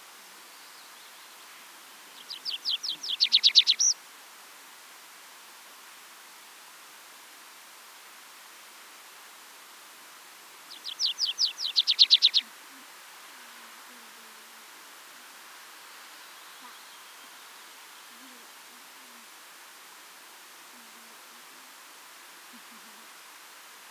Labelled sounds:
Tree Pipit (Anthus trivialis)